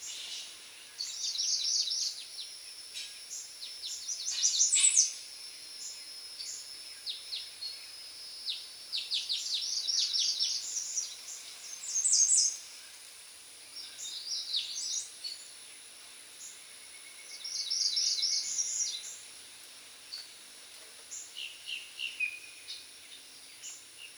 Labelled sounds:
American Redstart (Setophaga ruticilla)
- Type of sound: song